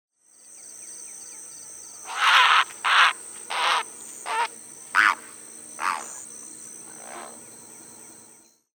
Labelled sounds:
Great Blue Heron (Ardea herodias)
- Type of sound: flight call
- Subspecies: occidentalis
- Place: Flamingo Campground, Everglades National Park, Florida, United States
- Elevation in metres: 0
- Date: 2014-07-04 07:02
- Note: Great White Heron flight call, disturbed by my approach on the shore of Florida Bay